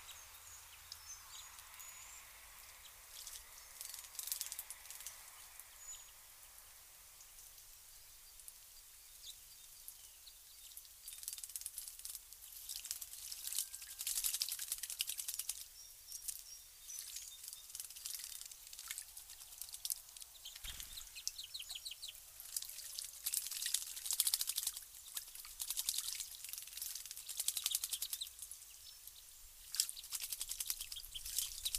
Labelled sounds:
Red Crossbill (Loxia curvirostra)